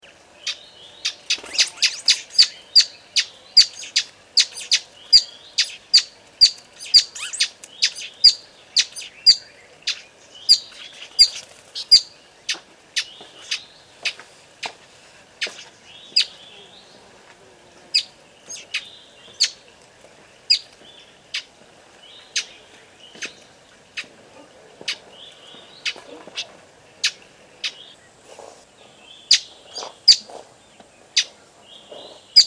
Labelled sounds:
Red-headed Weaver (Anaplectes rubriceps)
- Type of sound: song
- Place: Hoedspruit, South Africa
- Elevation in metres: 550
- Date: 2019-11-03 08:00